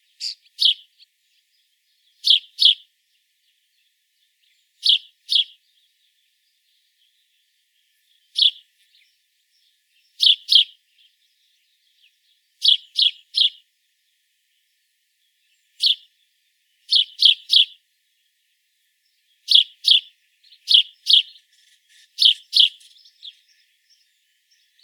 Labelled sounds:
House Sparrow (Passer domesticus)